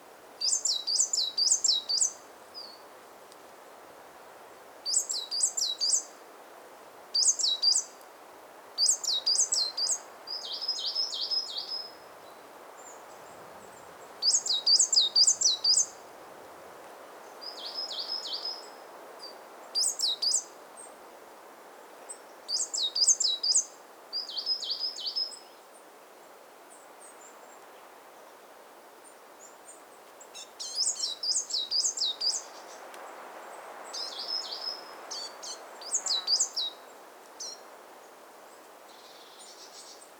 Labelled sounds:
Coal Tit (Periparus ater)